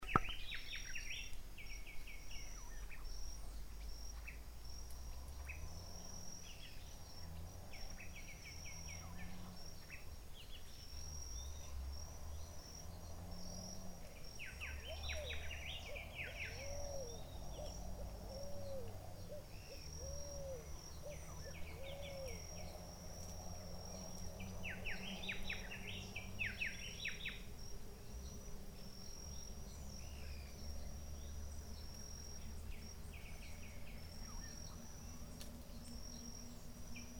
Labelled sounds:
Buff-breasted Wren (Cantorchilus leucotis)
- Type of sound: call, song
- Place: La Candelaria, vereda El Guira (Tauramena, Casanare), Colombia
- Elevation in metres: 190
- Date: 2015-05-05 06:01